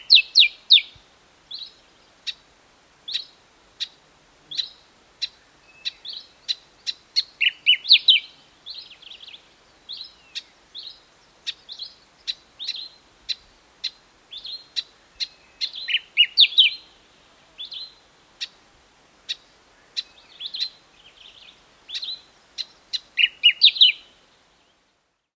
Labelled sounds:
Grey Sunbird (Cyanomitra veroxii)
- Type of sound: song